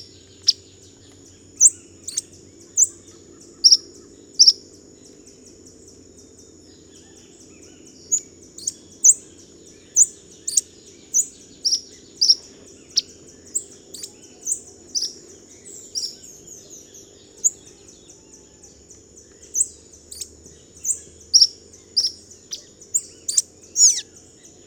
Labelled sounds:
Scaly-breasted Hummingbird (Phaeochroa cuvierii)
- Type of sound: song